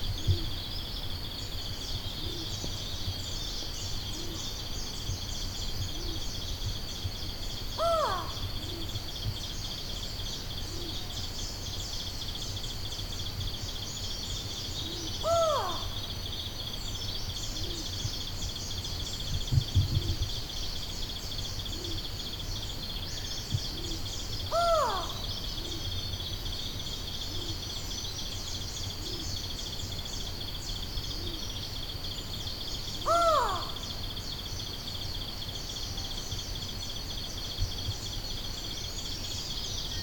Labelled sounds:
Giant Scops Owl (Otus gurneyi)
- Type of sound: song